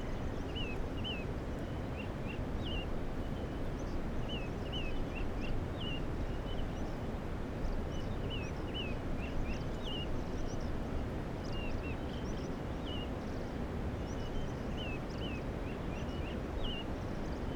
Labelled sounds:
Great Thrush (Turdus fuscater)
- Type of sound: song
- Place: Chakone, La Paz, BO, Bolivia
- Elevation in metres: 3000
- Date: 2006-10-04 05:45
- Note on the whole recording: track T1171. Certainty: 95%. Habitat: Secondary cloudforest/river edge. Weather: Cold, variable, overcast. Perch height: 2m. Distance to observer: 30m. Id-ed by: Voice. Sex of main vocalizer: M. Number vocalizing: 1